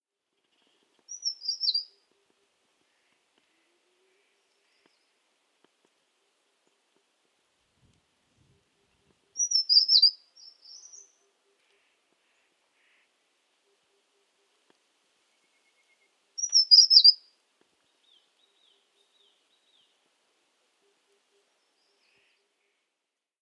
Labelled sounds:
Chestnut-headed Tesia (Cettia castaneocoronata)
- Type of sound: call
- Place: Rimbi-Yuksome rd. West Sikkim, Sikkim, India
- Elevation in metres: 1200
- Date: 2022-04-26 10:30